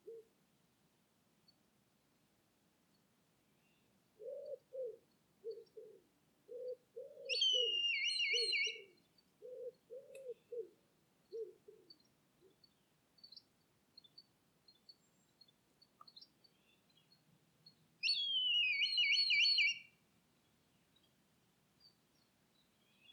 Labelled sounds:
Red Kite (Milvus milvus)
- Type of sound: call